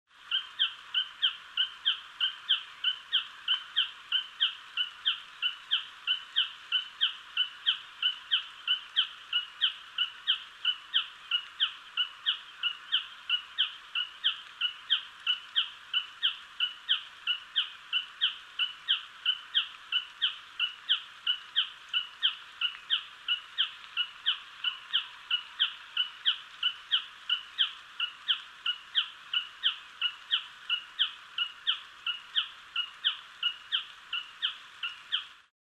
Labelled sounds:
Magellanic Tapaculo (Scytalopus magellanicus)
- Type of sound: song
- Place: Parque Nacional Lanin (Termas de Epulaufquen), Neuquen, Argentina
- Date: 2002-01-24